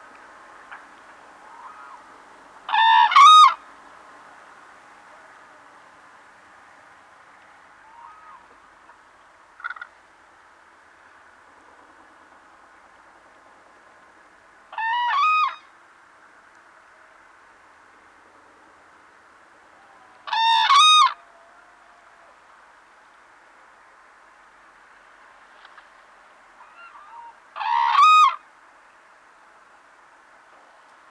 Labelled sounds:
Black-necked Crane (Grus nigricollis)